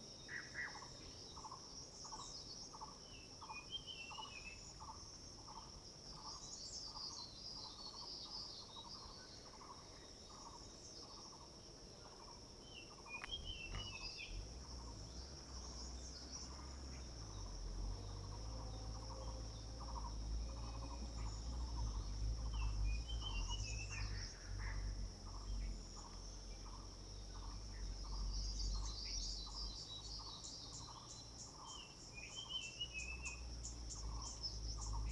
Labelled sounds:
Pale Blue Flycatcher (Cyornis unicolor)
- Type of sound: song